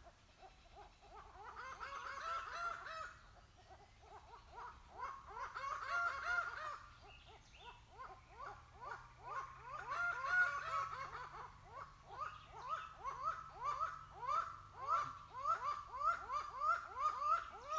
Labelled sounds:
Laughing Falcon (Herpetotheres cachinnans)
- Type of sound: duet